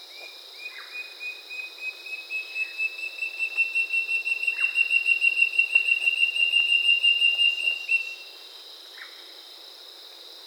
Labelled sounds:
Moluccan Cuckoo (Cacomantis aeruginosus)
- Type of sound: song